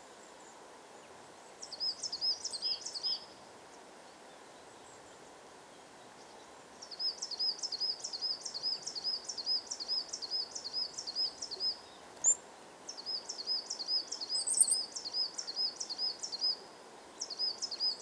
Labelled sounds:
Coal Tit (Periparus ater)